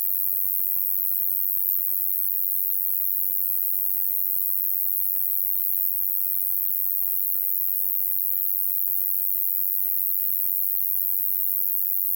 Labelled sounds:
Large Conehead (Ruspolia nitidula)
- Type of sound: calling song